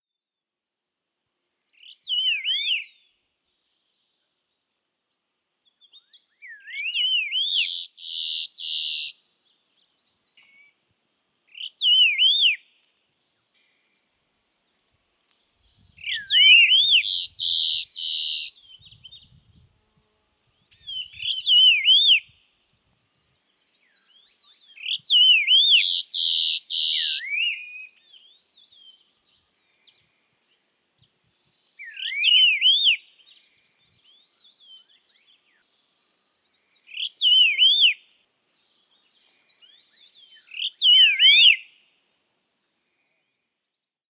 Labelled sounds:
Scaly Laughingthrush (Trochalopteron subunicolor)
- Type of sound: call
- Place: Pelling City, West Sikkim, Sikkim, India
- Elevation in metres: 1700
- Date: 2022-04-27 10:00